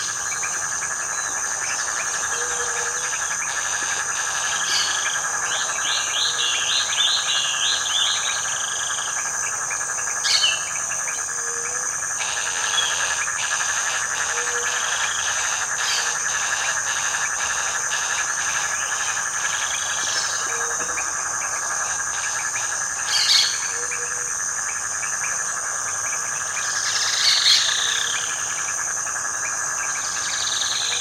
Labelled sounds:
Greater Ani (Crotophaga major)
- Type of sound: song